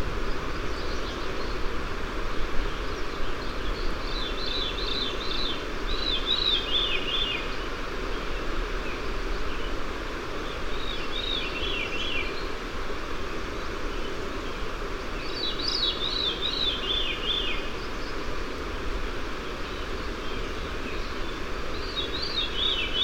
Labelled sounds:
Veery (Catharus fuscescens)